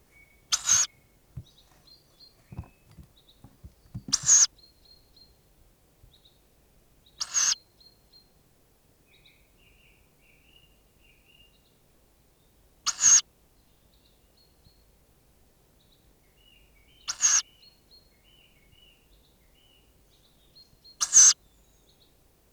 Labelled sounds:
Tawny Owl (Strix aluco)
- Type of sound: call